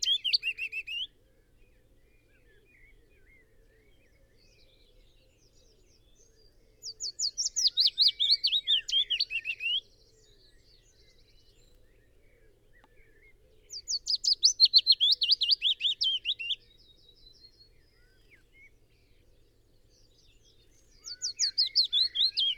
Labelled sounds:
Willow Warbler (Phylloscopus trochilus)
- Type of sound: song